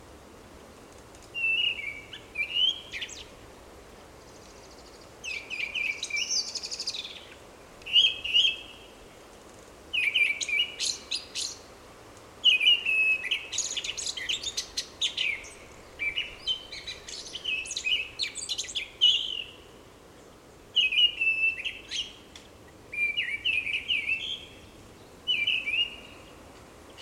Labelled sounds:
Mistle Thrush (Turdus viscivorus)
- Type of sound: dawn song
- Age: adult
- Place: Panczarewo (near Sofia), Sofia, Sofia City Province, Bulgaria
- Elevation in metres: 800
- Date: 2021-05-10 06:00
- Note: Hello, could this be the song of Turdus viscivorus by any chance? Recorder: Zoom H4n Pro. Editing: Audacity (high-pass filter & sound normalized to -2dB)